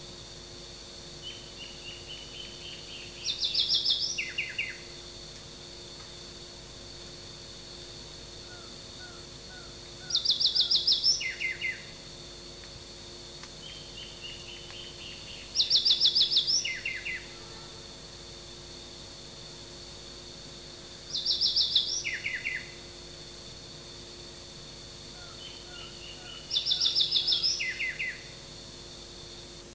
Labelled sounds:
White-breasted Wood Wren (Henicorhina leucosticta)